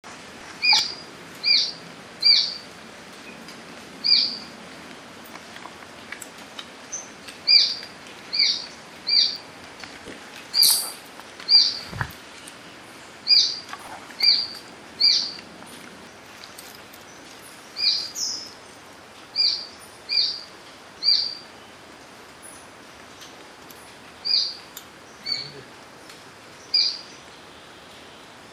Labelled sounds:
Silvery-flanked Antwren (Myrmotherula luctuosa)
- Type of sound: song
- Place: Paulista, Estação Ecológica de Caetés, State of Pernambuco, Brazil
- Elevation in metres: 20
- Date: 2018-02-20 10:38